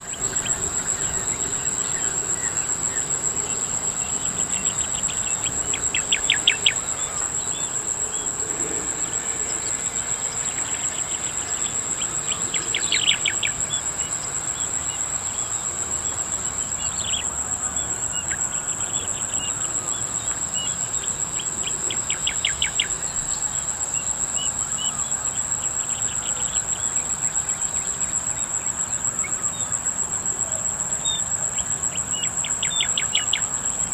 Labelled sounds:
Striated Grassbird (Megalurus palustris)
- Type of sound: call
- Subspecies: forbesi
- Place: Penampang Rice Paddies, Penampang, Sabah, Malaysia
- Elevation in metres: 10
- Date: 2013-08-13 16:00